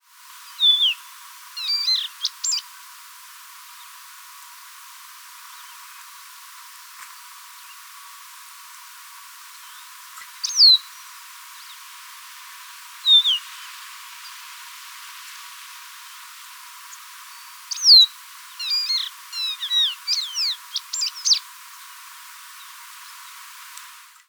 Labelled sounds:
Pearly-bellied Seedeater (Sporophila pileata)
- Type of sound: song
- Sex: male
- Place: Pimenta, Indaiatuba, São Paulo, Brazil
- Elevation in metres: 600
- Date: 2020-01-04 13:54